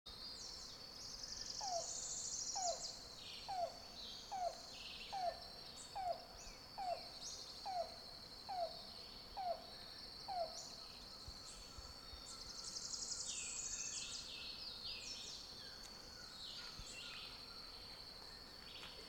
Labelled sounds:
Pearly-breasted Cuckoo (Coccyzus euleri)
- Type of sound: song
- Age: adult
- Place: Poço Preto trail, Iguaçu NP, Parana state, Brazil
- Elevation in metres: 220
- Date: 2020-10-04 08:18